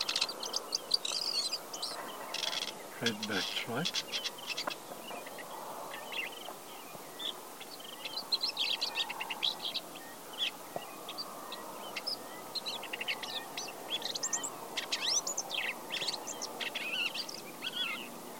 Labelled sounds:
Red-backed Shrike (Lanius collurio)
- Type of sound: song
- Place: Wolmaransstad (near Witpoort), Southern DC, North West, South Africa
- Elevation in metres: 1400
- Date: 2015-12-22 09:00